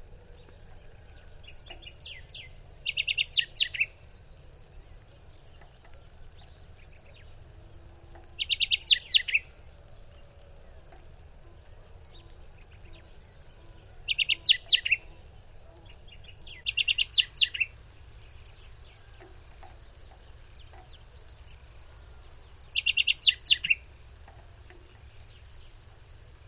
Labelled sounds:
Rusty Sparrow (Aimophila rufescens)
- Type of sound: song